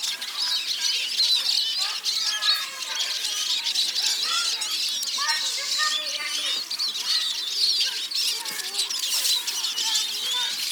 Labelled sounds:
Eurasian Siskin (Spinus spinus)